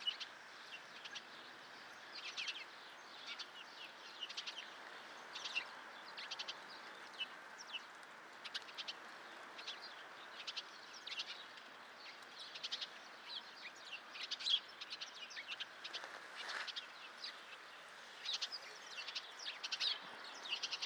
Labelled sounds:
Italian Sparrow (Passer italiae)